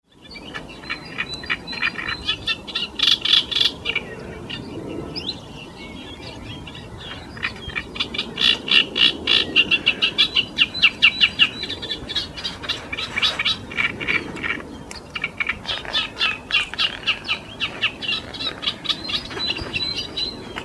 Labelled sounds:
Great Reed Warbler (Acrocephalus arundinaceus)
- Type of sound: song
- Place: Groß-Gerau (near Trebur), Darmstadt, Hessen, Germany
- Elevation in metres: 90
- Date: 2019-05-18 10:00